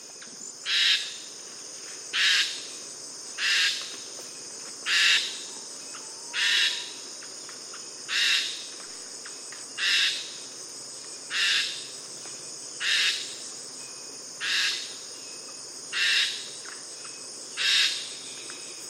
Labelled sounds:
Hair-crested Drongo (Dicrurus hottentottus)
- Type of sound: call
- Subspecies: guillemardi
- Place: Obi, South Halmahera Regency, North Maluku, Indonesia
- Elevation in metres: 40
- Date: 2017-07-17 10:30